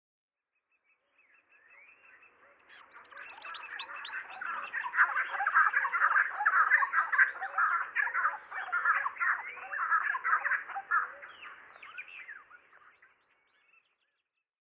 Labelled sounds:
Giant Wren (Campylorhynchus chiapensis)
- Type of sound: song
- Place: El Fortín, Pijijiapan, Chiapas, Mexico
- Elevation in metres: 10
- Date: 2013-08-02 16:23